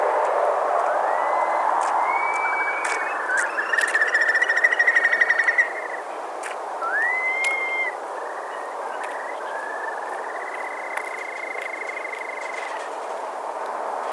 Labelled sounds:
Eurasian Whimbrel (Numenius phaeopus)
- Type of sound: call
- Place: Hujimae Higata, Aichi, Japan
- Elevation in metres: 5
- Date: 2018-05-11 10:37